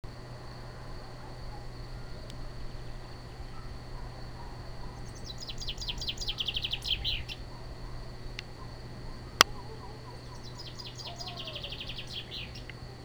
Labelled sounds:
Common Chaffinch (Fringilla coelebs)
- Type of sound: song
- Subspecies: solomkoi
- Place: Donske, Ukraine
- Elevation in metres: 280
- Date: 2018-05-15 19:00
- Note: forest-belts of Austrian Pine